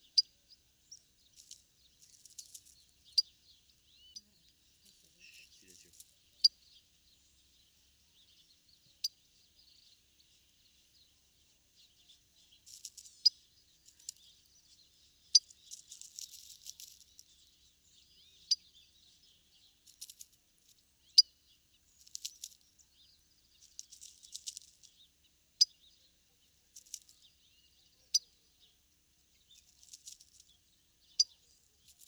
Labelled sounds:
Blue Grosbeak (Passerina caerulea)
- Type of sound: call